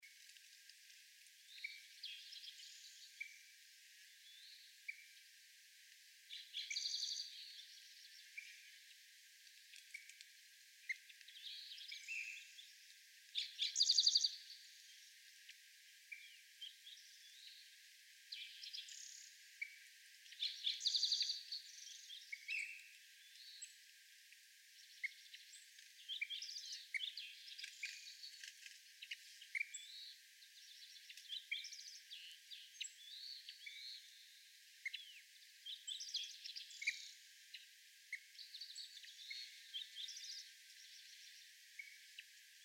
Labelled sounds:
Ash-throated Flycatcher (Myiarchus cinerascens)
- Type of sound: begging call, call
- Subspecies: cinerascens
- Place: Payson, Gila County, Arizona, United States
- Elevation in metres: 1800
- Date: 2019-07-31 18:28